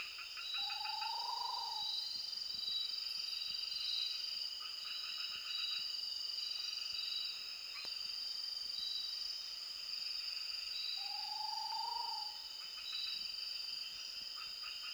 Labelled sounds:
Banggai Scops Owl (Otus mendeni)
- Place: Buko, Banggai Islands Regency, Central Sulawesi, Indonesia
- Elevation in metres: 900
- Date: 2023-02-07 21:30